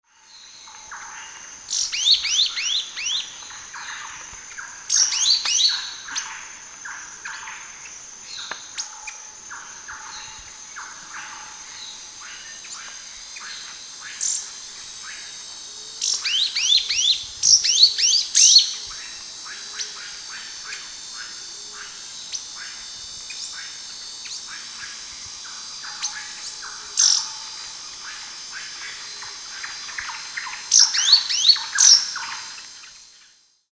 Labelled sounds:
Yellow-green Grosbeak (Caryothraustes canadensis)
- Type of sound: call, song
- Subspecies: brasiliensis
- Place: Camacan, Bahia, Brazil
- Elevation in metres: 360
- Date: 2017-05-11 07:30